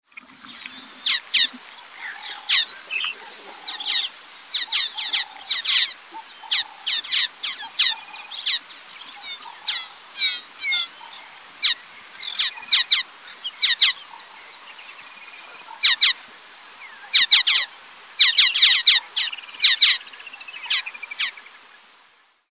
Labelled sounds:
Lesser Striped Swallow (Cecropis abyssinica)
- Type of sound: call, song
- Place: Bushwillow Estate, Vaalkop Dam Nature Reserve, near Beestekraal, North West, South Africa
- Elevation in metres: 1000
- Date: 2015-12-30 09:00
- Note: A group of about 10 Lesser Striped Swallows flying around and calling, with one singing a short sequence a few seconds into the clip